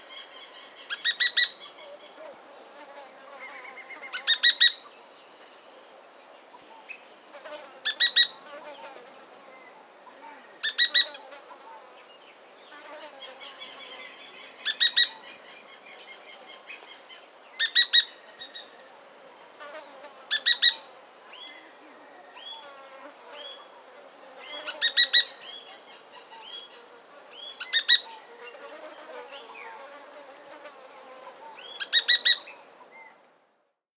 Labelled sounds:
White-whiskered Spinetail (Synallaxis candei)
- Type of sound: song
- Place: Santuario de Flora y Fauna Los Flamencos, La Guajira, Colombia
- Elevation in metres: 0
- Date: 2018-12-05 08:30